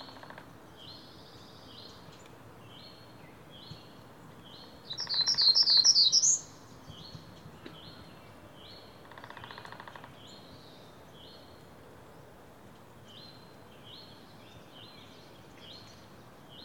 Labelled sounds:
Black-throated Grey Warbler (Setophaga nigrescens)
- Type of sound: song